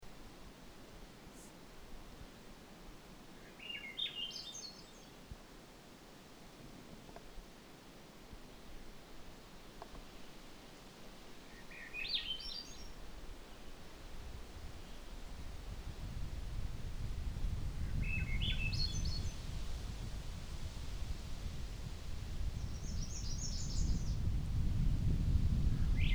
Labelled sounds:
Hermit Thrush (Catharus guttatus)
- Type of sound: song
- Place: Keene (near Keene Valley), Essex County, New York, United States
- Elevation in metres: 1400
- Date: 2018-06-19 05:30
- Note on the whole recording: Recorded on a Tascam DR-05 with a Polsen SCL-1075, amplified on Garage Band. Individual heard singing from wooded area with good tree canopy. Heavy wind and overcast/foggy morning. Wind is very present on recording